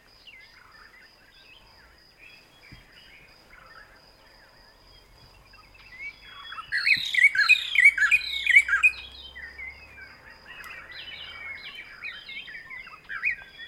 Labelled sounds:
White-browed Robin-Chat (Cossypha heuglini)
- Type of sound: song